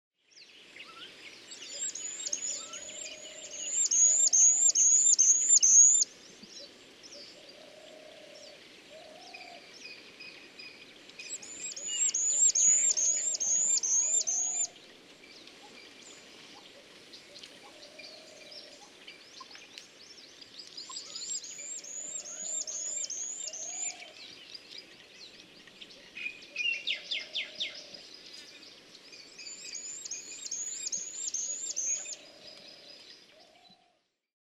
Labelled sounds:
Jerdon's Bush Lark (Mirafra affinis)